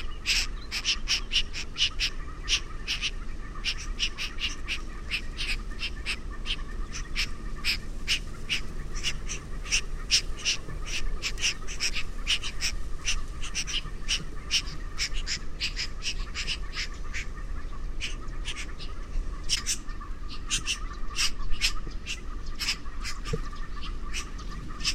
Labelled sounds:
Band-backed Wren (Campylorhynchus zonatus)
- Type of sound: call